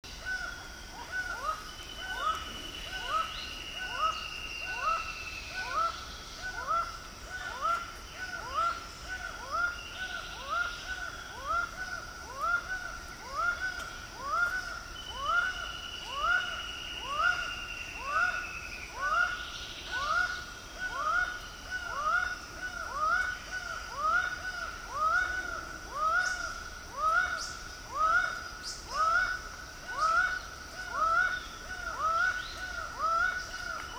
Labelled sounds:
Laughing Falcon (Herpetotheres cachinnans)
- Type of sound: song
- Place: Centro de Investigación y Conservación de Río Los Amigos (CICRA), Peru
- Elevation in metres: 260
- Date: 2018-06-05 05:30